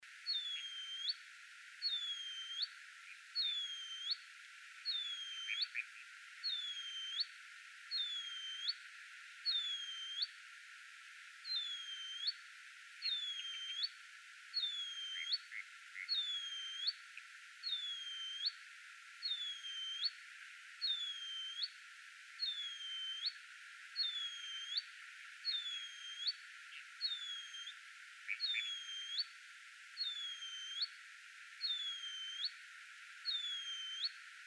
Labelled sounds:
Band-winged Nightjar (Systellura longirostris)
- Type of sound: song
- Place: Agulhas Negras (Puesto de Avanzada), Planalto, PN Itatiaia, Rio de Janeiro, Brazil
- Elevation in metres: 2455
- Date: 2009-09-26 20:00
- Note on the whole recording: Spontaneous song. Was vocalizing at the gate of Posto Marcão